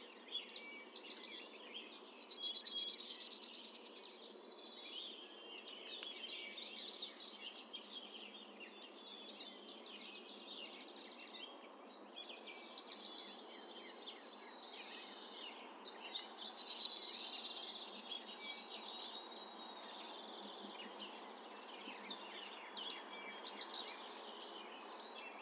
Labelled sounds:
Prairie Warbler (Setophaga discolor)
- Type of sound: song